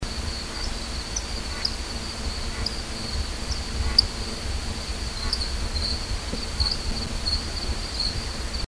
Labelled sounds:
Scissor-tailed Nightjar (Hydropsalis torquata)
- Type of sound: call, song
- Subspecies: furcifer
- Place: La Rioja: RP 25 (3), Argentina
- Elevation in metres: 331
- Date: 2019-11-01 05:35